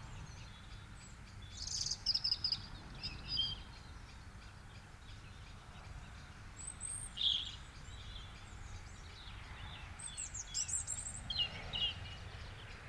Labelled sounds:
European Robin (Erithacus rubecula)